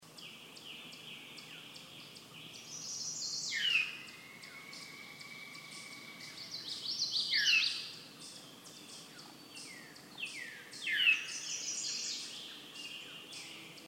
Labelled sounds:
Pileated Woodpecker (Dryocopus pileatus)
- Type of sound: call
- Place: Danby (near Spencer), Tompkins County, New York, United States
- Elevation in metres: 460
- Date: 2020-06-05 08:00
- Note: PIWO call is at 4 seconds